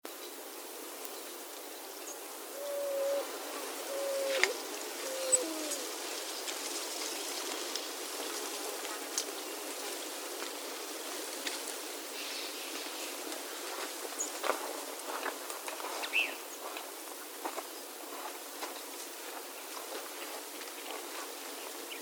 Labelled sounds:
Lesser Roadrunner (Geococcyx velox)
- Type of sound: call, song
- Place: Road to Volcan de Fuego, Jalisco, Mexico
- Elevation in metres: 1415
- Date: 2001-02-19 10:00
- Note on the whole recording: Natural song from fencepost (1.5m up) in second-growth field edge. A second bird (probably mate) also producing 'bump' sound through much of recording (Although unseen at time, I have since heard a bird produce this vocalization at close quarters)